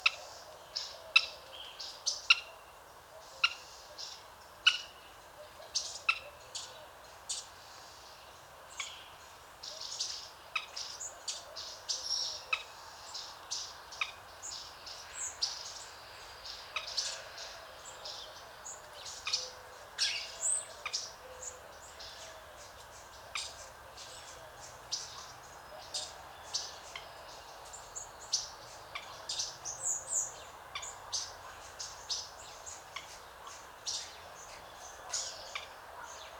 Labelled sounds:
Western Kingbird (Tyrannus verticalis)
- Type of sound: call
- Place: MEX, Oax, oaxaca Jardin Botanico, Mexico
- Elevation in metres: 1600
- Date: 2021-12-26 06:30